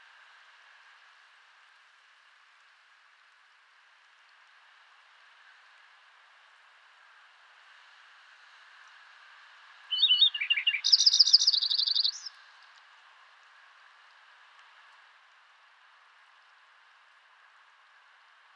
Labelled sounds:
Lincoln's Sparrow (Melospiza lincolnii)
- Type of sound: song